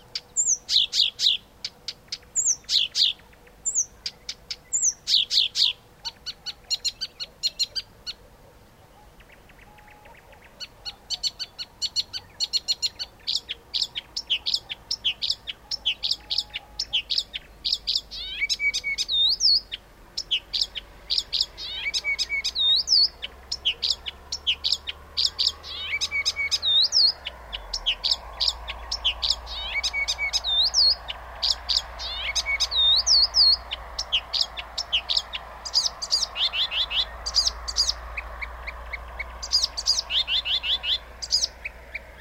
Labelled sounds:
Blyth's Reed Warbler (Acrocephalus dumetorum)
- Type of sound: song